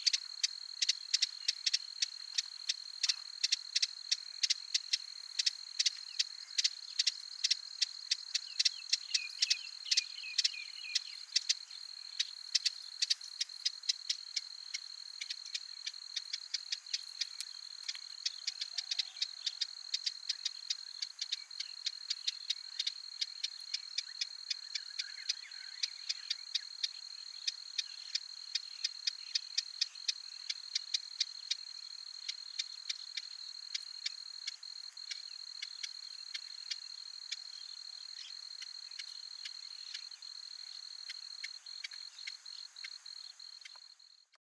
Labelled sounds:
Baikal Bush Warbler (Locustella davidi)
- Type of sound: call